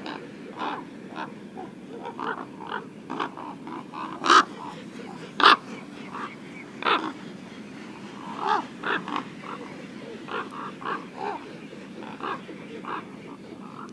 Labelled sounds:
Northern Raven (Corvus corax)